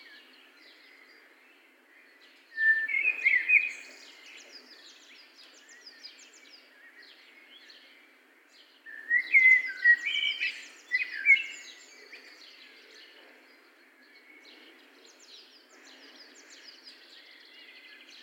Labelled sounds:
Common Blackbird (Turdus merula)
- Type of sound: song